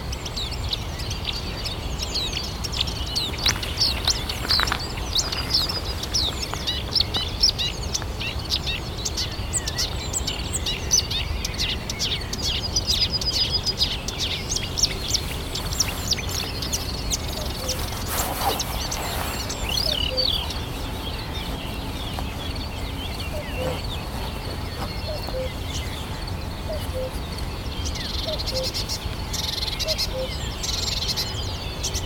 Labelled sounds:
Marsh Warbler (Acrocephalus palustris)
- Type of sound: song